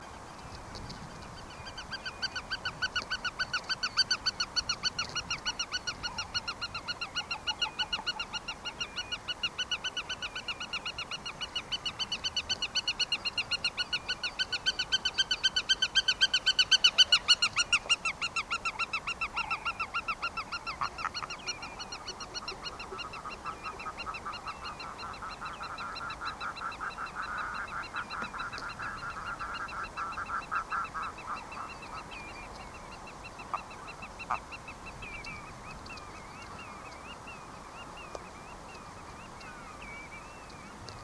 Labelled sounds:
Black-tailed Godwit (Limosa limosa)
- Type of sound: call, flight call
- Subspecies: islandica
- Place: Slettnes wetland, Karlsøy, Troms, Norway
- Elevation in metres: 20
- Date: 2019-05-19 04:00
- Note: H5 telinga Pro-X without parabola. Recorder/mic left out in the marsh 24 hours for continuous recording of the environment